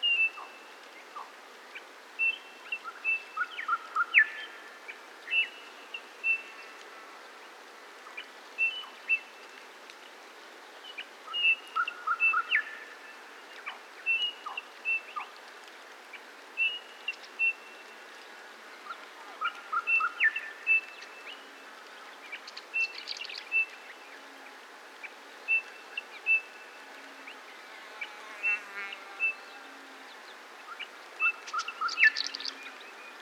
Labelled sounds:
Green Rosella (Platycercus caledonicus)
- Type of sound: song